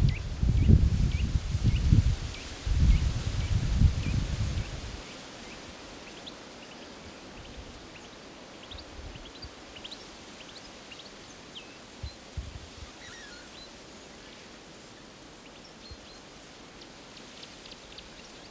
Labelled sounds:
Marsh Warbler (Acrocephalus palustris)
- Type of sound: song